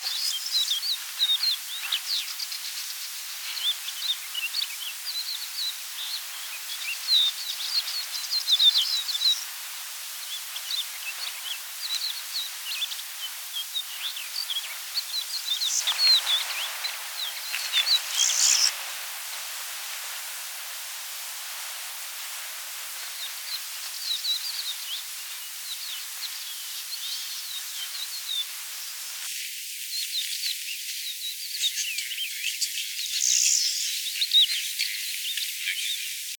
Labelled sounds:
Thekla's Lark (Galerida theklae)
- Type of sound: song
- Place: La Palme, Aude, Languedoc-Roussillon, France
- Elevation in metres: 40
- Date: 2017-04-08 12:00